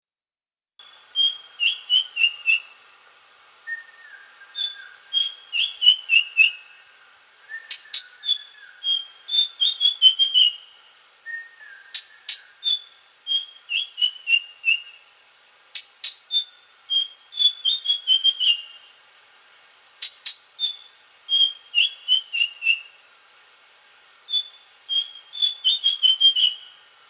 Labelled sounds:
Pale Blue Flycatcher (Cyornis unicolor)
- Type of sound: song
- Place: Doi Chiang Dao, Thailand
- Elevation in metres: 400